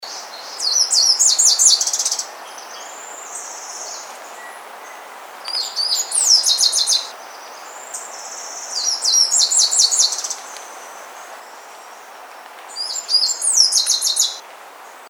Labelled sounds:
Choco Brushfinch (Atlapetes crassus)
- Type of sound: song
- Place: Tandayapa Bird Lodge, Tandayapa Valley, Pichincha, Ecuador
- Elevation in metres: 1770
- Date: 2002-12-17 10:00